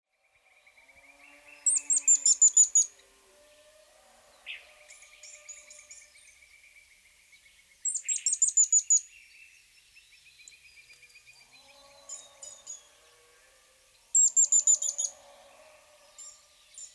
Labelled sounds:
Striolated Tit-Spinetail (Leptasthenura striolata)
- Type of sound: song
- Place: Bom Jardim da Serra, Bom Jardim da Serra, Santa Catarina, Brazil
- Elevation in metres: 1400
- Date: 2014-11-18 07:00